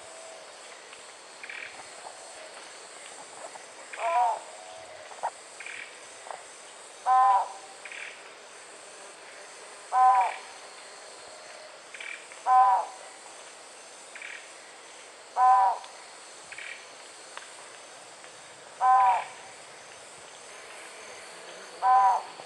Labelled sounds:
Broad-billed Motmot (Electron platyrhynchum)